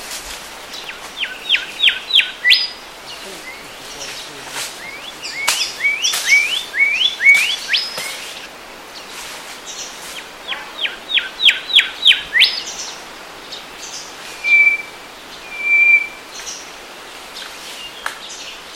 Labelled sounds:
Wallacean Whistler (Pachycephala arctitorquis)
- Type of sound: call, song
- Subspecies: kebirensis
- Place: Damar Island, Southwest Maluku, Indonesia
- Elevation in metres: 320
- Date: 2014-10-16 14:30